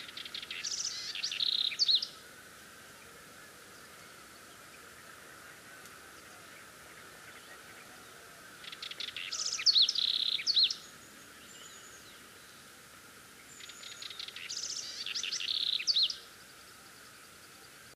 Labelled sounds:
House Wren (Troglodytes aedon)
- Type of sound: Song